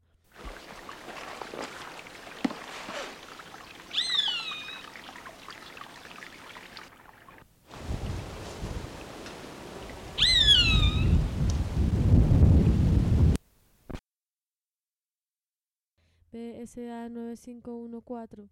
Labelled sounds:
Roadside Hawk (Rupornis magnirostris)
- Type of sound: song
- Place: Río Pómeca, Arcabuco, Boyacá, Colombia
- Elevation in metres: 2650
- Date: 1997-05-01